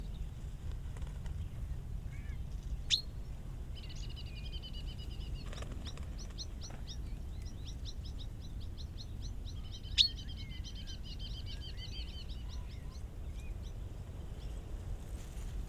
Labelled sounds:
Common Chaffinch (Fringilla coelebs)
- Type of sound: call
- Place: Lough Boora, County Offaly, Ireland
- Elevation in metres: 50
- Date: 2022-05-28 07:30